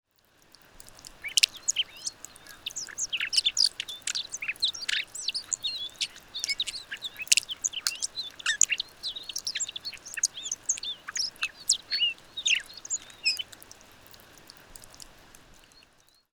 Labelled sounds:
Alpine Accentor (Prunella collaris)
- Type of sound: song
- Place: Tungnath, Uttarakhand, India
- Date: 2019-04-21 5:42